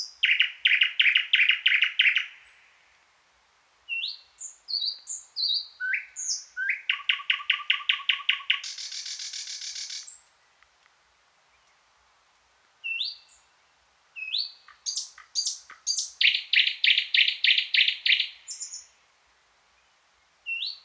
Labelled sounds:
Thrush Nightingale (Luscinia luscinia)
- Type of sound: song